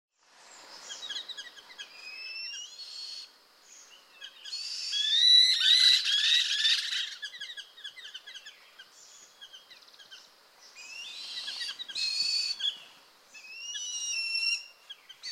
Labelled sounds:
White-throated Laughingthrush (Pterorhinus albogularis)